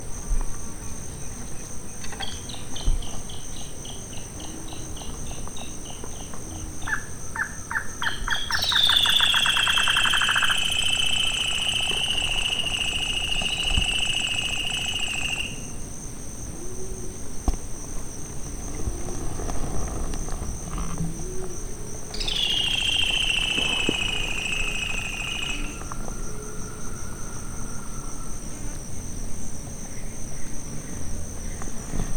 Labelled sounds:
Russet-crowned Crake (Rufirallus viridis)
- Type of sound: song
- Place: c30 km N of Guayaramerin, Beni, BO, Bolivia
- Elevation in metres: 150
- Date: 2005-10-15 07:12
- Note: track T204. Habitat: Short stature dry forest. Weather: Overcast. Distance to observer: 5m. Id-ed by: Voice. Sex of main vocalizer: Pair. Number vocalizing: 2